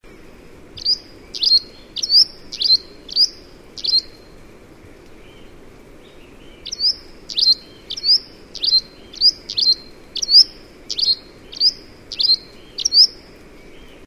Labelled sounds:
Patagonian Sierra Finch (Phrygilus patagonicus)
- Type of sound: song
- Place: Parque Alerce Andino, Chile
- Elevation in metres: 130
- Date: 2006-02-04